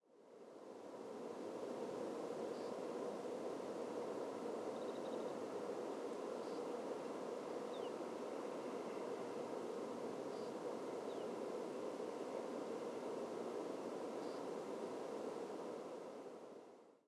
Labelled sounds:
Snow Bunting (Plectrophenax nivalis)
- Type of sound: nocturnal flight call
- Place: Landsort, Nynäshamn Municipality, Stockholms län, Sweden
- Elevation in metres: 10
- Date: 2023-11-07 20:00